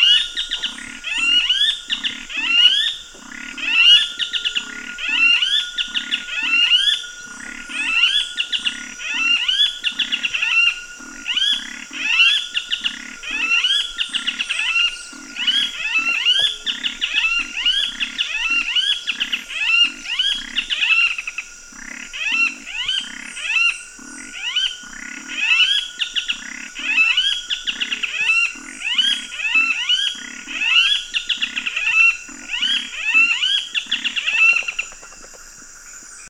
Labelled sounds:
Blackish Rail (Pardirallus nigricans)
- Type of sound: canto